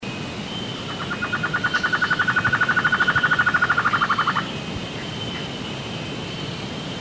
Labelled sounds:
Amazonian Antshrike (Thamnophilus amazonicus)
- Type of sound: song
- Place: Left bank of Rio Teles Pires, Paranaita, Mato Grosso, Brazil
- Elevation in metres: 161
- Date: 2008-09-26 07:50